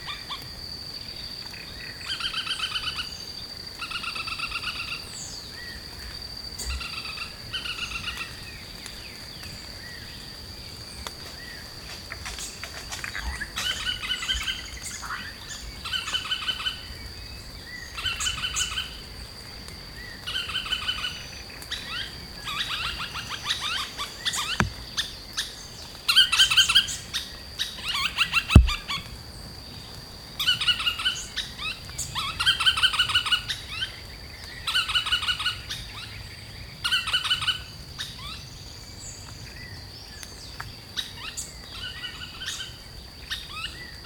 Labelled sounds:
White-eyed Foliage-gleaner (Automolus leucophthalmus)
- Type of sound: song